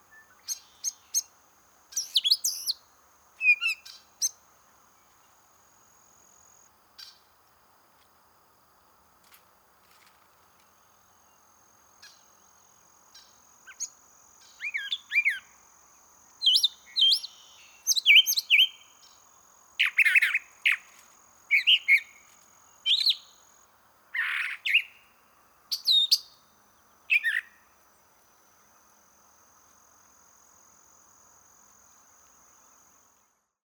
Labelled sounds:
Brown Thrasher (Toxostoma rufum)
- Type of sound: song